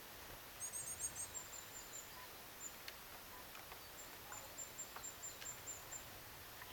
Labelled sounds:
Common Firecrest (Regulus ignicapilla)
- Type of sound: call
- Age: adult
- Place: Parc naturel régional du Vercors (near Lans-en-Vercors), Isere, Auvergne-Rhône-Alpes, France
- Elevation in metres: 1600
- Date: 2022-03-27 15:00